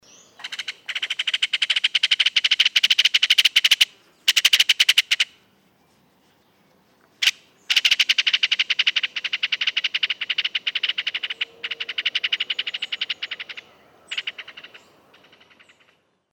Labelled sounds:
Ringed Kingfisher (Megaceryle torquata)
- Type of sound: flight call
- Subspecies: torquata
- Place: Mata do Crasto, Município de Santa Luzia do Itanhy, Sergipe, Brazil
- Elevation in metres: 10
- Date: 2004-03-18 07:00
- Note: Bushy scrub on white sand and mangroves